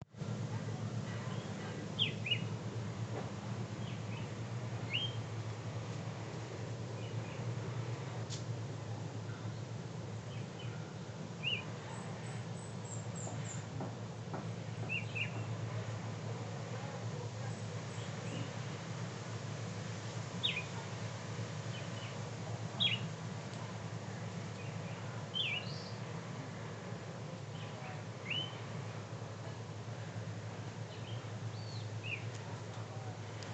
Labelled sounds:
Yucatan Vireo (Vireo magister)
- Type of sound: song
- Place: Caye Caulker, Belize
- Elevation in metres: 10
- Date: 2019-08-22 09:14
- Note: This bird was seen in a mangrove forest. After foraging for several minutes, it began singing in response to another bird farther off. When singing it stayed in one place. This bird was a male, as indicated by the distinctive song. The weather was clear and sunny, hot and humid. No wind. Habitat mostly dry due to recent lack of rainfall